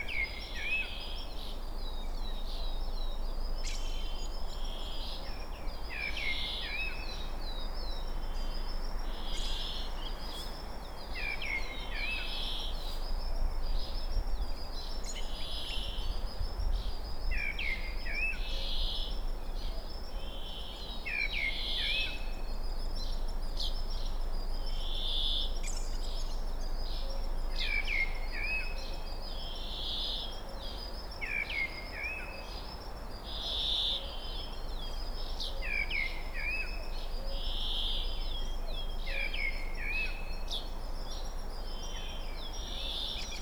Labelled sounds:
Common Sandpiper (Actitis hypoleucos)